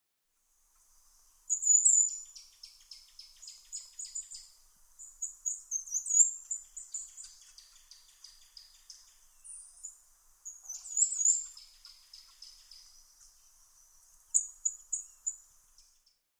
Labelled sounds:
Nuthatch Vanga (Hypositta corallirostris)
- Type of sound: call
- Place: Andasibe-Mantadia National Park, Toamasina, Madagascar
- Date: 2012-10-24 10:00